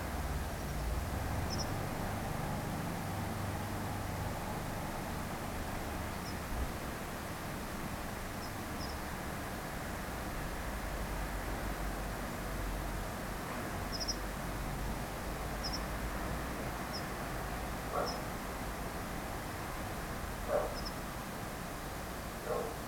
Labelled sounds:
Dunnock (Prunella modularis)
- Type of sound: call, flight call, nocturnal flight call
- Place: Rochefort, Charente-Maritime, Nouvelle-Aquitaine, France
- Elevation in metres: 10
- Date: 2023-11-25 06:30